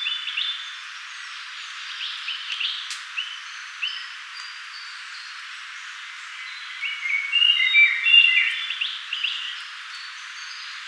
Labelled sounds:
Dapple-throat (Arcanator orostruthus)
- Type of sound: song